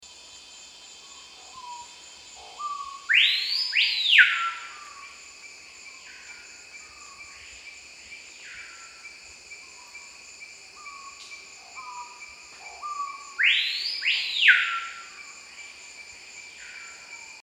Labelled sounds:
Screaming Piha (Lipaugus vociferans)
- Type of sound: song
- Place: Rio Javarí, AM. Reserva Natural Palmarí, Brazil
- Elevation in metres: 80
- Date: 2020-09-23 08:00